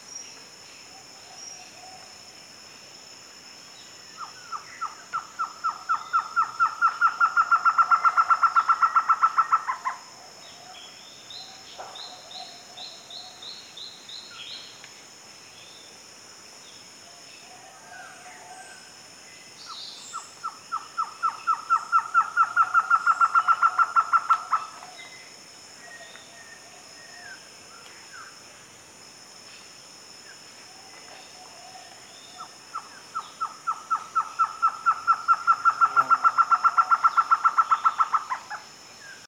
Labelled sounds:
Baird's Trogon (Trogon bairdii)
- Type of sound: song